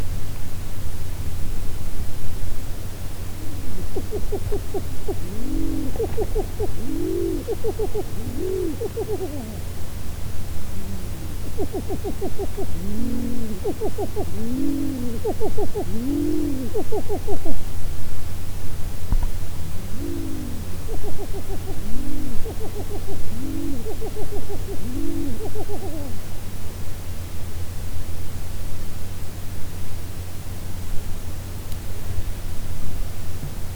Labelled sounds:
Giant Coot (Fulica gigantea)
- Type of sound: call
- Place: Parinacota, Lauca NP, CH, Chile
- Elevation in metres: 4400
- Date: 2005-10-12 07:20
- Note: Habitat: Lake. Weather: Clear, sunny. Distance to observer: 30 to 50m. Id-ed by: Sight. Sex of main vocalizer: ?. Number vocalizing: 3